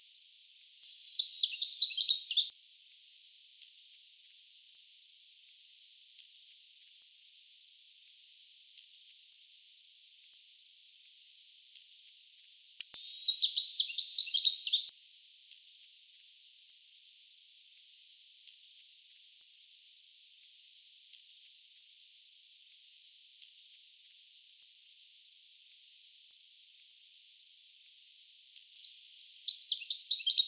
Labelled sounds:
Souimanga Sunbird (Cinnyris sovimanga)
- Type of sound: song
- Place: Antsalova, Mahajanga, Madagascar
- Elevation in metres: 100
- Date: 2015-11-18 11:30